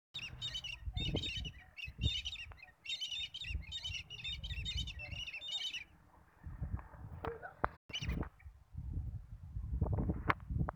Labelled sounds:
Shelley's Francolin (Scleroptila shelleyi)
- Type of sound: song
- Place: kwakilusu, oloitoktok, Kenya
- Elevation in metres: 1400
- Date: 2019-05-07 18:33
- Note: 3 birds calling near the road in an open field